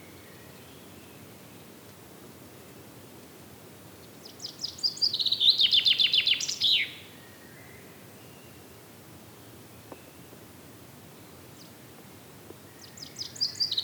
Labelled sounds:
Common Chaffinch (Fringilla coelebs)